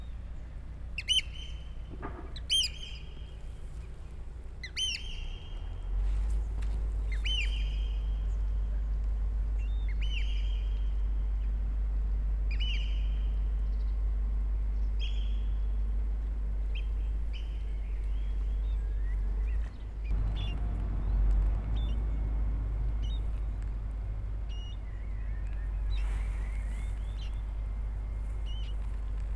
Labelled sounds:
Eurasian Oystercatcher (Haematopus ostralegus)
- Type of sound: flight call
- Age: juvenile
- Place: Askøy, Hordaland, Norway
- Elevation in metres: 20
- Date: 2016-07-22 15:00
- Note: recording cut (author voice removal)